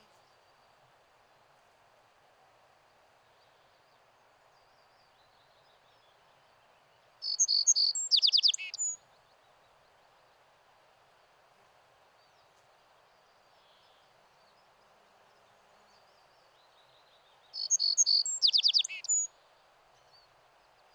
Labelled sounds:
Little Bunting (Emberiza pusilla)
- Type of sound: song